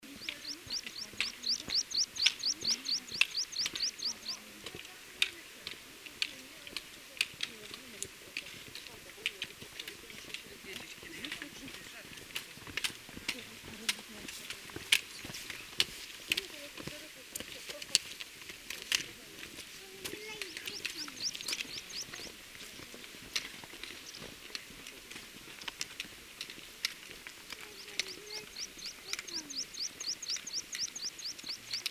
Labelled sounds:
Water Pipit (Anthus spinoletta)
- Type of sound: song
- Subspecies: spinoletta
- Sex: male
- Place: Karpacz, jeleniogórski, Lower Silesian Voivodeship, Poland
- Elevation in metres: 1500
- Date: 2013-05-02 13:15
- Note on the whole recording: Started with song by sitting bird and on the end in the flight